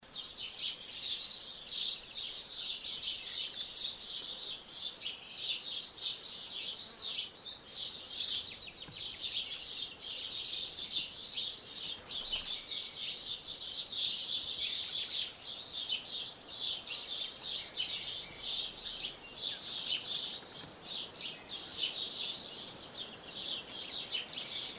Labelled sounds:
House Sparrow (Passer domesticus)
- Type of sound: alarm call, begging call, call, flight call
- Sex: female, male
- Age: juvenile
- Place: cerca del pantano de la minilla, sevilla, andalucía, Spain
- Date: 2016-06-02
- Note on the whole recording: Parte 20 de 31. Una jornada en una colonia de cría de gorrión común ubicada en el puente que cruza un pequeño arroyo en el campo cerca de una explotación de ganado vacuno. Junto a los gorriones se oyen en segundo plano las especies forestales que comparten este hábitat y también el macho residente de ruiseñor común que vive en la orilla del este arroyo. De vez en cuándo algún depredador hace que todas las aves de la zona prorrumpan en llamadas de alarma. Algún mugido esporádico denota la cercanía de las vacas de esta explotación